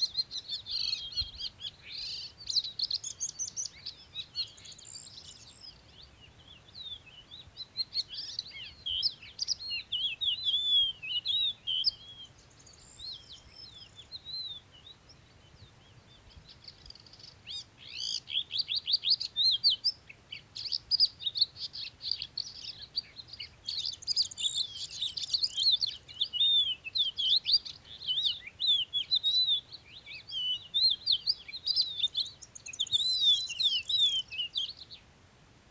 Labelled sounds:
Thekla's Lark (Galerida theklae)
- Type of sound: song